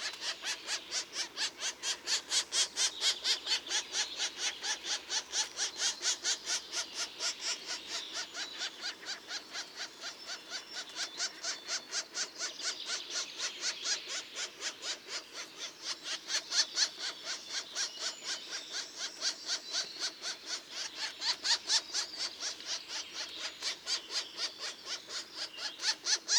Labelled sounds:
Black Woodpecker (Dryocopus martius)